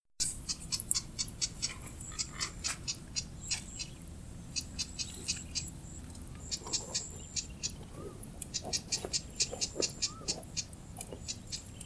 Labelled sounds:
Black-browed Reed Warbler (Acrocephalus bistrigiceps)
- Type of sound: call
- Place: Thaton, Chiang Mai, Thailand
- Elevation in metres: 440
- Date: 2020-01-18 08:30